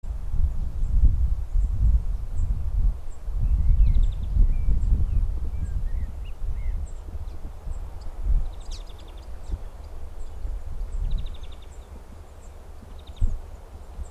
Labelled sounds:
Common Waxbill (Estrilda astrild)
- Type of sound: flight call
- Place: lora del río, sevilla, andalucía, Spain
- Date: 2014-03-25